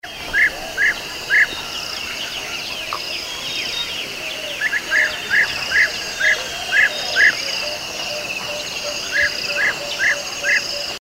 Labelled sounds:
European Bee-eater (Merops apiaster)
- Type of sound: call
- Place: Mankon Sacred Forest, Mankon, Cameroon
- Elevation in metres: 1300
- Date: 2012-04-03